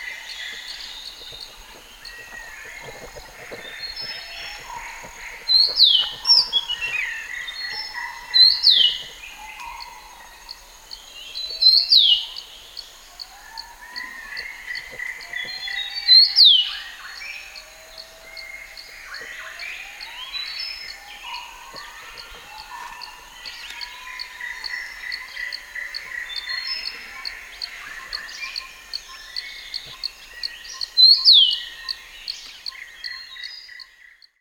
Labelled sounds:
Buff-breasted Babbler (Pellorneum tickelli)